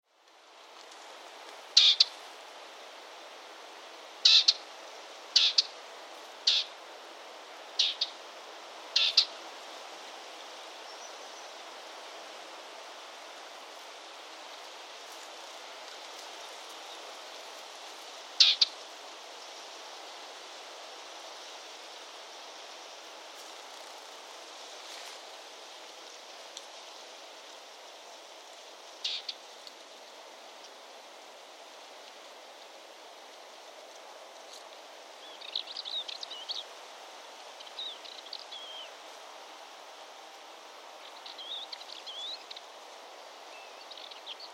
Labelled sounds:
Dartford Warbler (Curruca undata)
- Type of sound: call, song
- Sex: male
- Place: A Selva Negra, Santiago de Compostela, A Coruña, Galicia, Spain
- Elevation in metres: 340
- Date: 2022-02-05 16:30